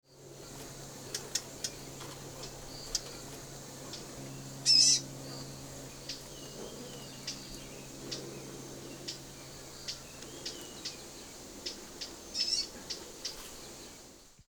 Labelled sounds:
Collared Sunbird (Hedydipna collaris)
- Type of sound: call
- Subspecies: elachior
- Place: Shimoni, Kenya
- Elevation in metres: 10
- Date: 2012-02-10 07:00
- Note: Calls seemed like contact calls between two different birds